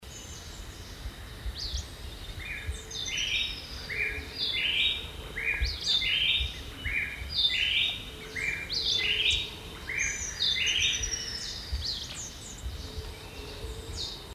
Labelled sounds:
Grey-breasted Wood Wren (Henicorhina leucophrys)
- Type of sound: song
- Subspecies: bangsi
- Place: Magdalena: San Lorenzo ridge, Sierra Nevada de Santa Marta, Colombia
- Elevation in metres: 1950
- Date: 2007-02-11 06:15